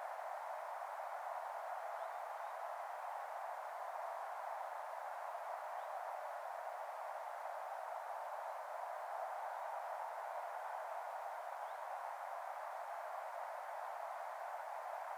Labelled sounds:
Black Woodpecker (Dryocopus martius)
- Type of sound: song